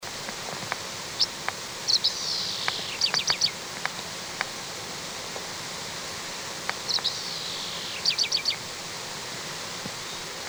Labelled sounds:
Puna Pipit (Anthus brevirostris)
- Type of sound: song
- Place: La Paz: 130 km SE La Paz on Oruro road, Bolivia
- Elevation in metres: 4000
- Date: 1984-01-05